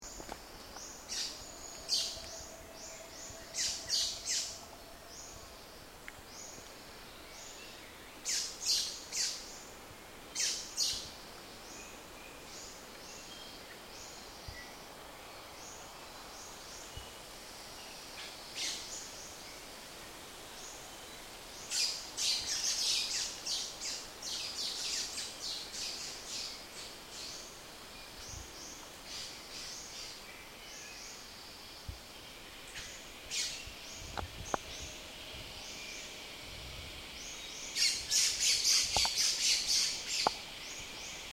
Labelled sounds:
Streak-breasted Bulbul (Hypsipetes siquijorensis)
- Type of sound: call
- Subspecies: siquijorensis
- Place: Siquijor; Bandila, Philippines
- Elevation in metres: 500
- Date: 2010-05-10
- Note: Previously published on AVoCet as AV10562. Certainty: 100%. ID determined by: not specifically indicated; recordist normally sees birds recorded and indicates if any question. GPS: recordist's estimate